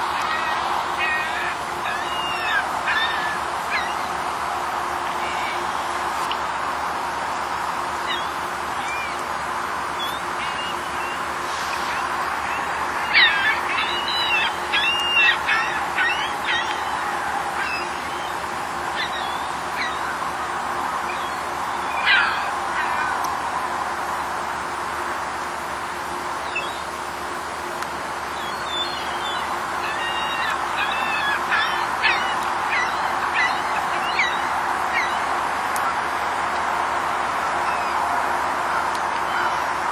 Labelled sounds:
Ring-billed Gull (Larus delawarensis)
- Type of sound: call